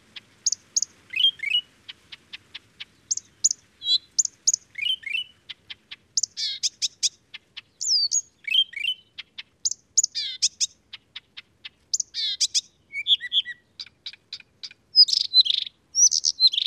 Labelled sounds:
Blyth's Reed Warbler (Acrocephalus dumetorum)
- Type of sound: song